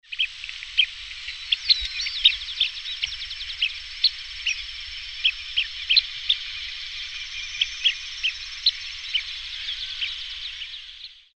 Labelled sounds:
Collared Plover (Charadrius collaris)
- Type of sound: call
- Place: Isla Irupe, San Javier, Santa Fe, Argentina
- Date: 2006-12-16